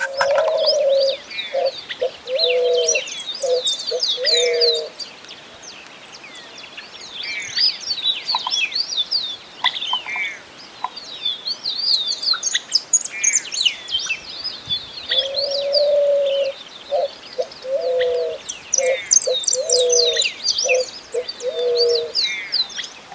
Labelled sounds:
Spot-winged Pigeon (Patagioenas maculosa)
- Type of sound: song
- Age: adult
- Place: Parque Estadual do Esphinillo Barra do Quaraí, Brazil
- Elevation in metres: 70
- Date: 2021-11-03 10:25